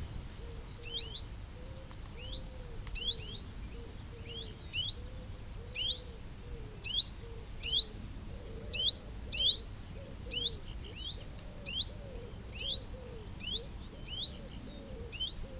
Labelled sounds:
Common Chiffchaff (Phylloscopus collybita)
- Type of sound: call